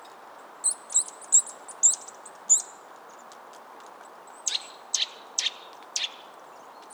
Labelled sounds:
Eurasian Nuthatch (Sitta europaea)
- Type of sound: call
- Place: Gaaden (near Gaaden bei Mödling), Mödling, Niederösterreich, Austria
- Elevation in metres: 320
- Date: 2023-10-31 07:00